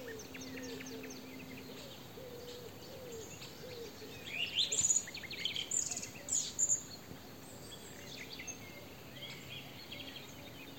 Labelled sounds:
Song Thrush (Turdus philomelos)
- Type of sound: song